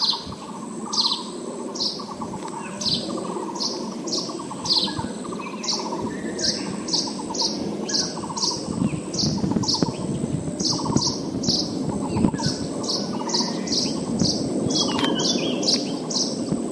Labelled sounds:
Russet Sparrow (Passer cinnamomeus)
- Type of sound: song
- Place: Dapu Township, Chiayi County, Taiwan
- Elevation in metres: 300
- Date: 2014-04-08 08:00